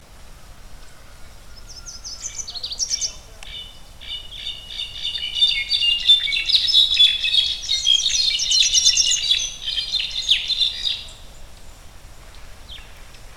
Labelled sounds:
Brown-backed Solitaire (Myadestes occidentalis)
- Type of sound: song
- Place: Ocosingo road, Chiapas, Mexico
- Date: 2003-04-13 08:45
- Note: ID certainty 100%. (Archiv. tape 166 side B track 10 seq. A)